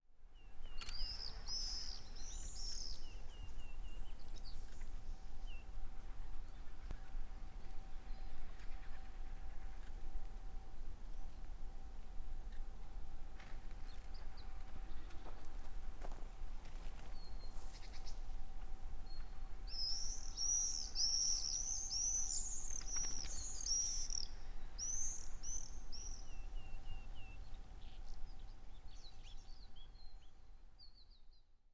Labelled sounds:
Common Swift (Apus apus)
- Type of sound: flight call
- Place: Shchuchinskiy, Burabay District, Akmola Province, Kazakhstan
- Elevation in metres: 400
- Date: 2022-07-10 06:30